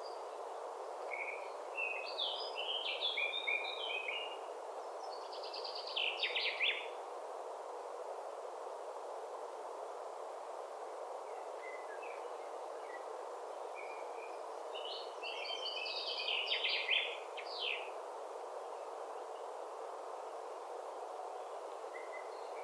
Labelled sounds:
Common Chaffinch (Fringilla coelebs)
- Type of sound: song